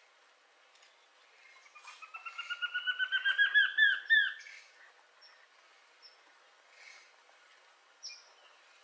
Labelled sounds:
Greyish Mourner (Rhytipterna simplex)
- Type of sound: call
- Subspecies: frederici
- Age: adult
- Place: Sadiri Lodge, Bolivia
- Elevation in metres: 800
- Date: 2023-11-05 11:34
- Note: not seen; one long call series